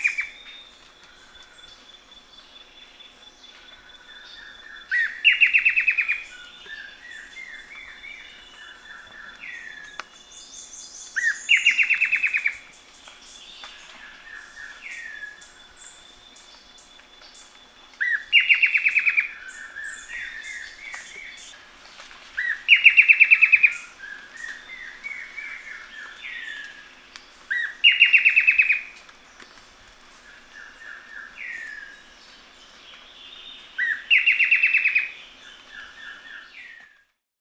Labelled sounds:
Blackish Antbird (Cercomacroides nigrescens)
- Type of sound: song